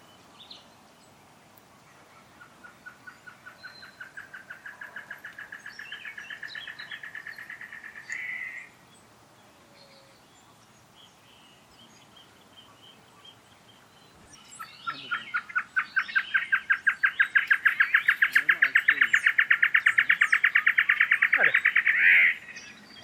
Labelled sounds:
Great Antshrike (Taraba major)
- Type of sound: song
- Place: Parque Estadual Altamiro de Moura Pacheco, Goianápolis, Goiás, Brazil
- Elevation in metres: 800
- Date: 2022-08-13 7:55